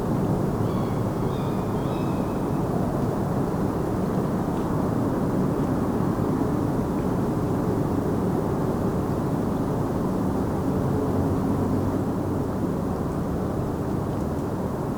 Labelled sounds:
Tawny Owl (Strix aluco)